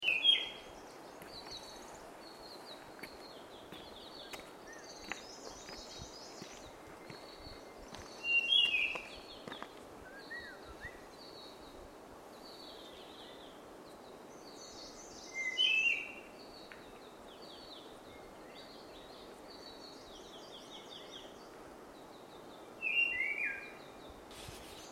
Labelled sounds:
Grey-sided Laughingthrush (Pterorhinus caerulatus)
- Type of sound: call
- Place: Mayodia Pass, Arunachal Pradesh, India
- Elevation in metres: 2400
- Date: 2019-04-11 05:35